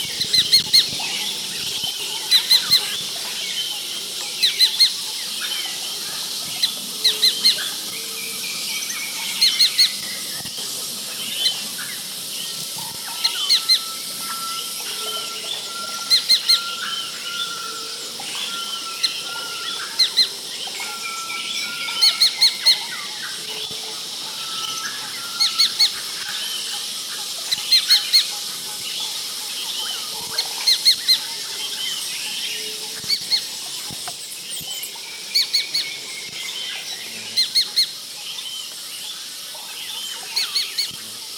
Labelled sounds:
Grey-capped Flycatcher (Myiozetetes granadensis)
- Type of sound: song
- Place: Cana, Darien Province, Panama
- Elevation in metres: 850
- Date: 2019-05-03 05:50